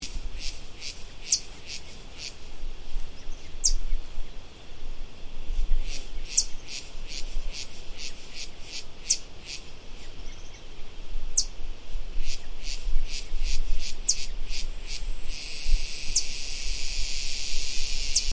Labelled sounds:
Green Honeycreeper (Chlorophanes spiza)
- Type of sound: song
- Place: Heliconia, Antioquia, Colombia
- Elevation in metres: 1900
- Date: 2017-07-01 07:00
- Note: Second cut of the same male as XC457547. But in this case eight minutes later